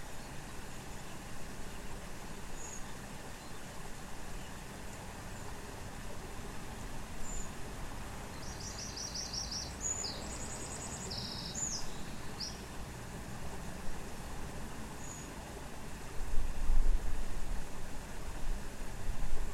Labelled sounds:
Eurasian Wren (Troglodytes troglodytes)
- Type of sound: song